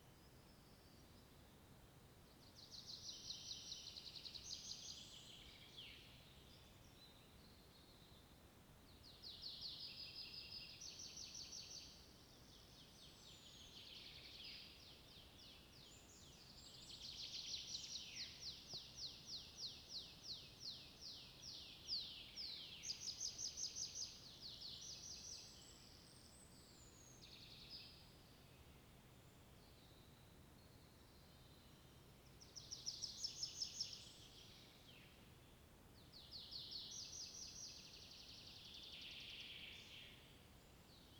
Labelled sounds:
Tree Pipit (Anthus trivialis)
- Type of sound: song